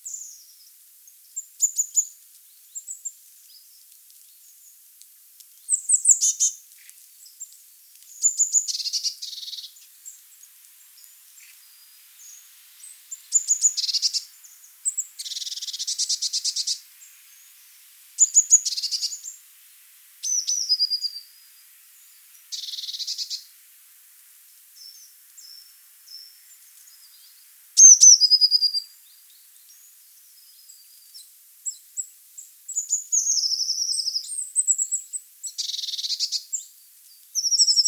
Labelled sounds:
Eurasian Blue Tit (Cyanistes caeruleus)